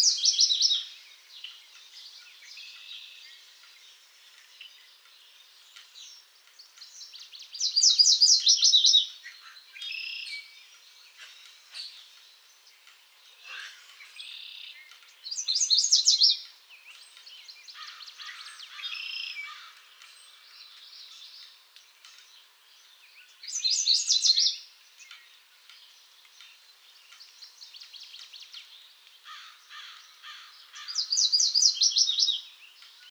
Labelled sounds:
American Yellow Warbler (Setophaga aestiva)
- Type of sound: song